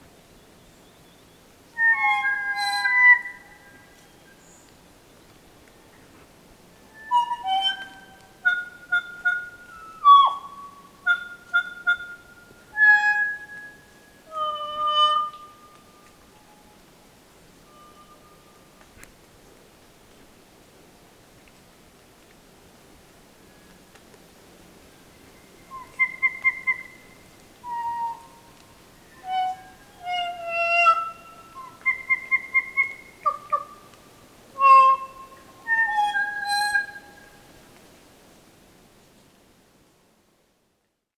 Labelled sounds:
North Island Kokako (Callaeas wilsoni)